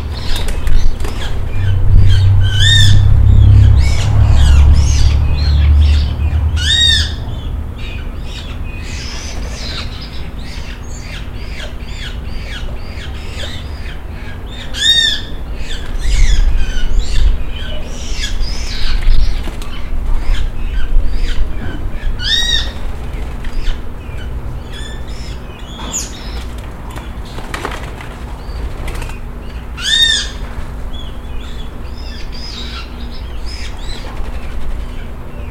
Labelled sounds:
Great Kiskadee (Pitangus sulphuratus)
- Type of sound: call